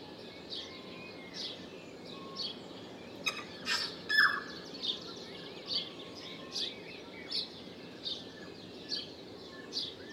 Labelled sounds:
Tui (Prosthemadera novaeseelandiae)
- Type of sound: song